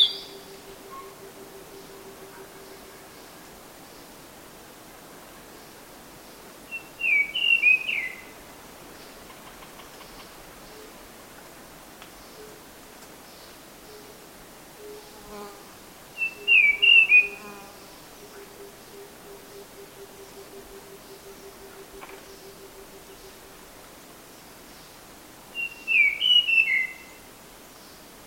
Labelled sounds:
Olive-flanked Ground Robin (Cossypha anomala)
- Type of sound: song